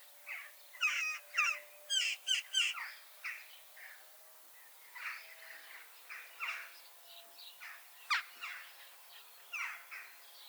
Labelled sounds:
Western Jackdaw (Coloeus monedula)